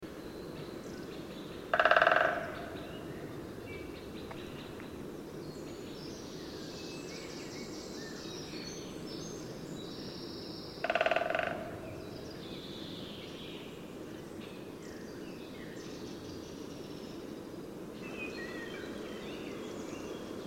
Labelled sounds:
Great Spotted Woodpecker (Dendrocopos major)
- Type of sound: drumming
- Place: Pizay, Ain, Auvergne-Rhône-Alpes, France
- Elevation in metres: 280
- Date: 2018-03-18 11:00